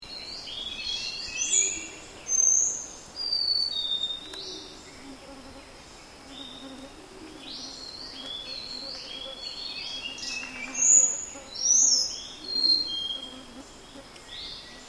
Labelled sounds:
White-throated Jungle Flycatcher (Vauriella albigularis)
- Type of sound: song
- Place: Negros; Patag, Philippines
- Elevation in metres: 840
- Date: 2010-05-16
- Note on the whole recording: Previously published on AVoCet as AV10821. Certainty: 100%. ID determined by: not specifically indicated; recordist normally sees birds recorded and indicates if any question. GPS: recordist's estimate